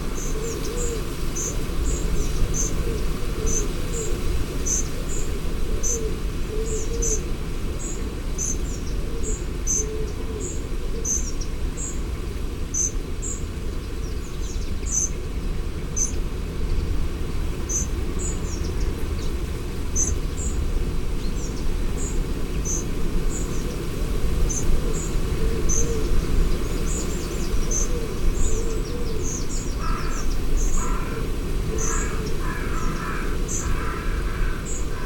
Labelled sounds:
Spotted Flycatcher (Muscicapa striata)
- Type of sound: begging call, call
- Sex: female, male
- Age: juvenile
- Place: Ryedale District (near West Lutton), North Yorkshire, England, United Kingdom
- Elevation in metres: 100
- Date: 2008-08-11 06:25
- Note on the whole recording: Spotted flycatcher and fledglings ... not filtered ... parabolic ... adults feeding youngsters ... very windy